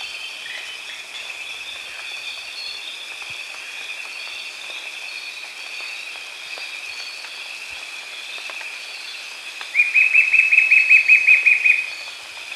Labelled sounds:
East Amazonian Fire-eye (Pyriglena leuconota)